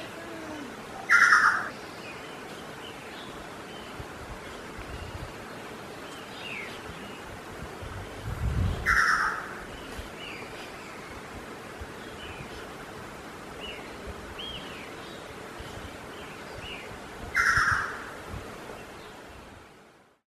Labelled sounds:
Chucao Tapaculo (Scelorchilus rubecula)
- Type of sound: song